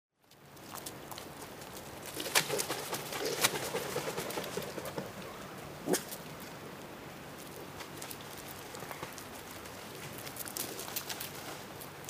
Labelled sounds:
Black Vulture (Coragyps atratus)
- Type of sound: call
- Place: Black Point Wildlife Drive, Merritt Island NWR, Florida, United States
- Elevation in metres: 0
- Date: 2016-05-06 11:07
- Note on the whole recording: hisses and barks, eight on racoon carcass